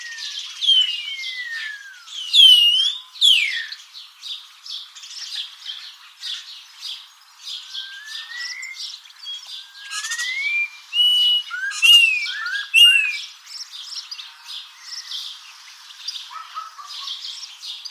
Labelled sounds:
Spotless Starling (Sturnus unicolor)
- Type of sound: song
- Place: Alcochete, Alcochete, Setúbal, Portugal
- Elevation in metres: 10
- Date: 2016-04-17 10:00